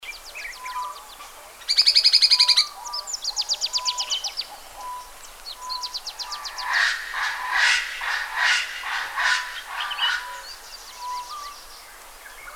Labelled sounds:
Abyssinian Woodpecker (Dendropicos abyssinicus)
- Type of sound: song
- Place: Wondo Genet uplands, Ethiopia
- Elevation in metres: 2000
- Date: 2011-11-17 07:46
- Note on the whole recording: Same individual